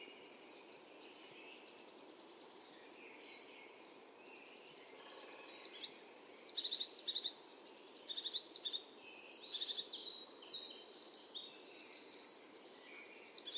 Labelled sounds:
European Crested Tit (Lophophanes cristatus)